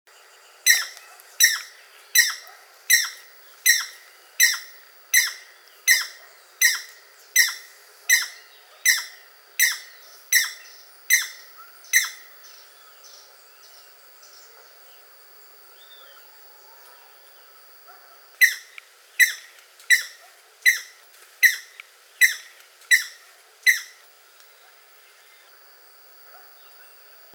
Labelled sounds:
Little Wood Rail (Aramides mangle)
- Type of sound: call
- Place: Parque Natural Municipal Morro da Manteigueira (near Vila Velha), Vila Velha, Espírito Santo, Brazil
- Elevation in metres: 40
- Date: 2019-07-08 15:00